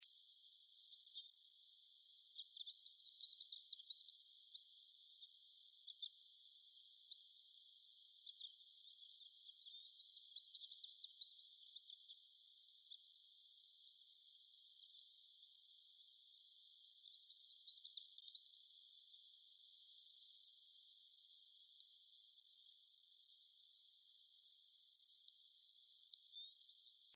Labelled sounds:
Bell's Sparrow (Artemisiospiza belli)
- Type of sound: tick series
- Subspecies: belli
- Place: Lake Hodges, San Diego, California, United States
- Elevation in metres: 100
- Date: 1997-03-29
- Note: the second tick series was given in flight